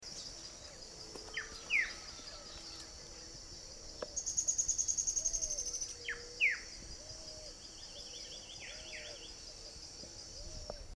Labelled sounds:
Varzea Piculet (Picumnus varzeae)
- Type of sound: song?
- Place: Itapiranga, AM, Brazil
- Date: 2011-01-07 07:21
- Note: ID by Mario Cohn-Haft. I have seen a piculet resembling P.exilis (barred and yellowish), which flew off and emited this song (the emitter was not seen; assumed it was the same bird). This same recording, filtered and amplified, is available at WikiAves